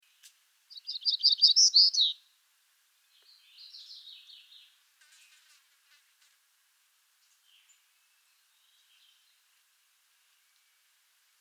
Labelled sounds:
Black-throated Grey Warbler (Setophaga nigrescens)
- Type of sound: song
- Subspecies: halseii
- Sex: male
- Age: adult
- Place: South Fork Cave Creek Canyon, Chiricahua Mountains, Cochise County, Arizona, United States
- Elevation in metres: 1500
- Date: 2020-04-28 07:52
- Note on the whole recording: singing while foraging in the canopy of 10 m oaks, taking off at the end